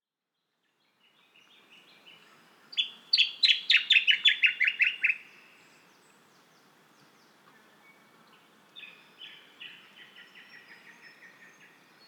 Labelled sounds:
Yellow-faced Honeyeater (Caligavis chrysops)
- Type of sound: song
- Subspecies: chrysops
- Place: Dunn's Swamp, Wollemi National Park, New South Wales, Australia
- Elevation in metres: 650
- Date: 2016-10-24 17:30